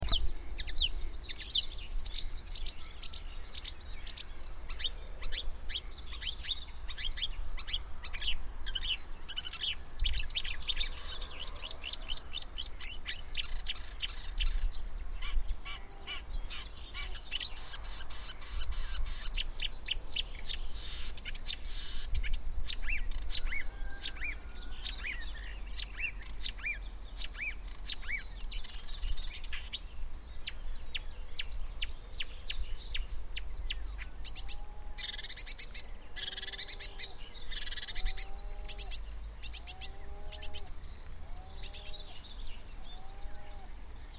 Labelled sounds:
Marsh Warbler (Acrocephalus palustris)
- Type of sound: Song
- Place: Near Bialowieza, Poland
- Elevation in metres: 100